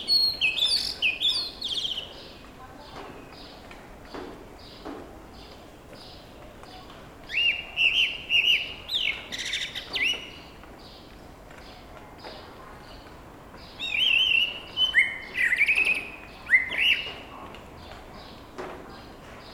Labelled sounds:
Chinese Blackbird (Turdus mandarinus)
- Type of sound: song